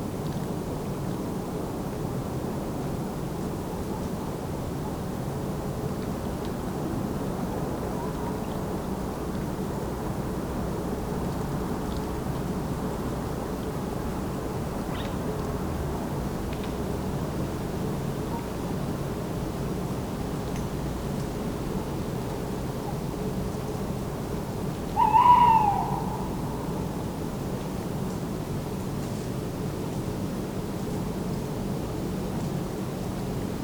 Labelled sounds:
Tawny Owl (Strix aluco)